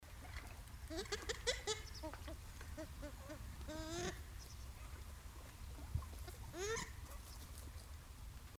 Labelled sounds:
Western Swamphen (Porphyrio porphyrio)
- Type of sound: call
- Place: Paraje Natural Brazo del Este del Guadalquivir, Spain
- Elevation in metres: 0
- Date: 2017-12-21
- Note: grabado a la orilla de una charca flanqueada por una densa pared de juncos